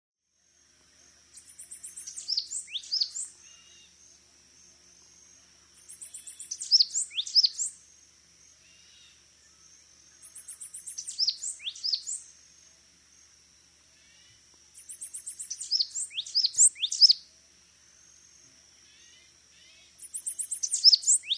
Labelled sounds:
Bananaquit (Coereba flaveola)